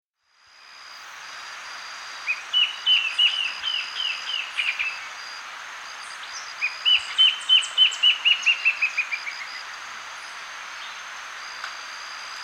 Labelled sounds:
Parker's Antbird (Cercomacroides parkeri)
- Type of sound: song
- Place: PN Tatamá, Montezuma trail near Pueblo Rico, Risaralda, Colombia
- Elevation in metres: 1600
- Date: 2010-01-01 17:30